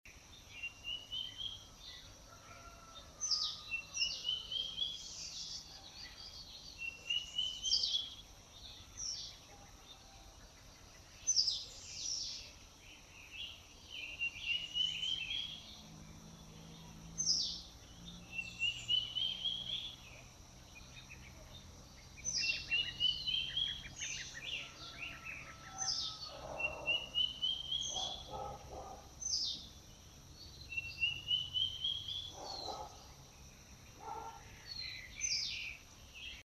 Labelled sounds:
Fork-tailed Drongo-Cuckoo (Surniculus dicruroides)
- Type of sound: call
- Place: 20th Mile, Pedong, West Bengal, India
- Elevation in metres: 1700
- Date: 2016-06-11 08:48